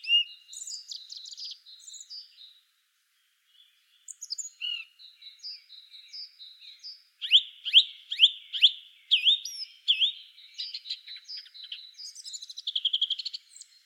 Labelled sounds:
Song Thrush (Turdus philomelos)
- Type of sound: song